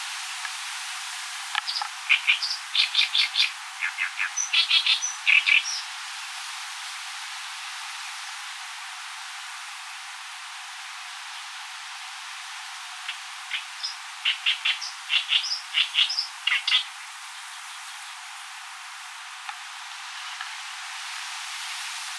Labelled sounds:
Oriental Reed Warbler (Acrocephalus orientalis)
- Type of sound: call